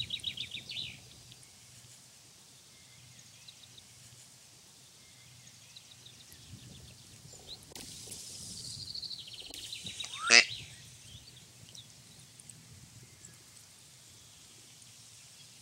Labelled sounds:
Gadwall (Mareca strepera)
- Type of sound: call